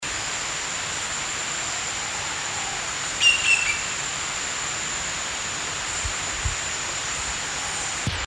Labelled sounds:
Cinnamon Woodpecker (Celeus loricatus)
- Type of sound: call
- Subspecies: loricatus
- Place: Esmeraldas: Canandé, Ecuador
- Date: 2007-03-24 10:20